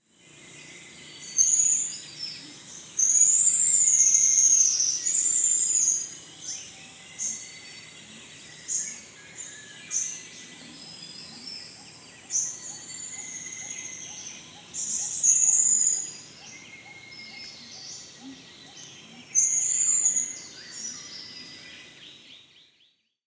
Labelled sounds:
Black-throated Sunbird (Aethopyga saturata)
- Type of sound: call, song
- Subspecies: wrayi
- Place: Fraser's Hill, Pahang, Malaysia
- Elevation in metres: 1200
- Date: 2014-03-08 08:00